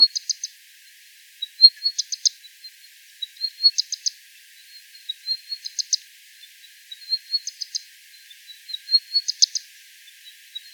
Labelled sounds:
Cloud Cisticola (Cisticola textrix)
- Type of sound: flight call
- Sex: male
- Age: adult
- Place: City of Matlosana (near Witfontein), Southern DC, North West, South Africa
- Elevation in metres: 1600
- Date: 2021-02-27 09:00
- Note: Calling above fallow lands